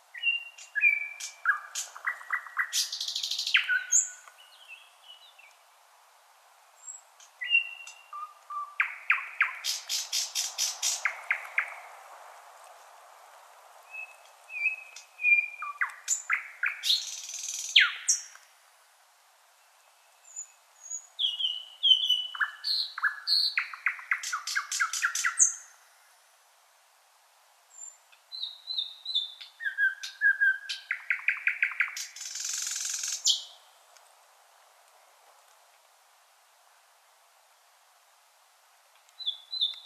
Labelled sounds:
Thrush Nightingale (Luscinia luscinia)
- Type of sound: song